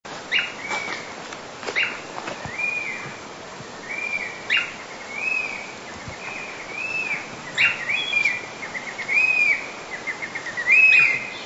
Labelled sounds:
Black Hawk-Eagle (Spizaetus tyrannus)
- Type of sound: call
- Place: Itatiaia NP, RJ, Brazil
- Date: 1997-09-08
- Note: The wheeeer and wi-wi-wi-wheeeer calls; other unknown